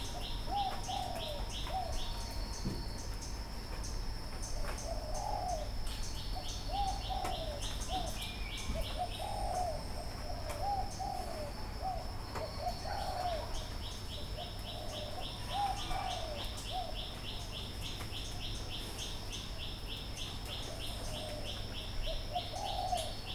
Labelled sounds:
Little Spiderhunter (Arachnothera longirostra)
- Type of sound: song